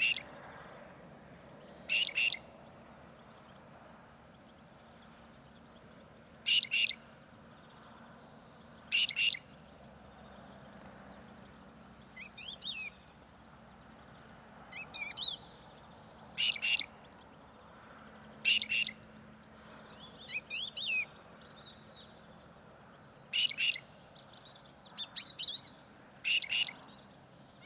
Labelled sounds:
Great Grey Shrike (Lanius excubitor)
- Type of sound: song